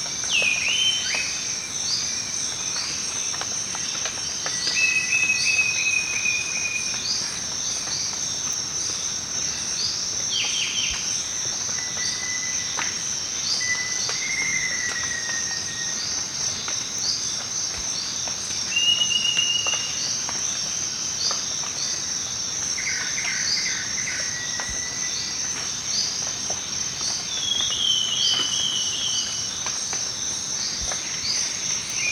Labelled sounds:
Lawrence's Thrush (Turdus lawrencii)
- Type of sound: song